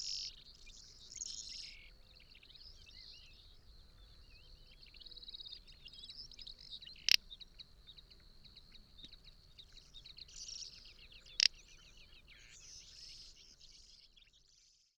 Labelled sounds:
Little Bustard (Tetrax tetrax)
- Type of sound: call